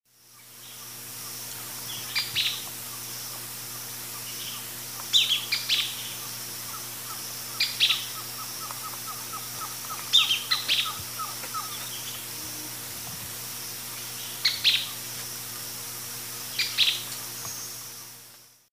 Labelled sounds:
Mouse-colored Tyrannulet (Phaeomyias murina)
- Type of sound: song
- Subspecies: wagae
- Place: Loreto: 3 km SE of Jeberos, Peru
- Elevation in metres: 165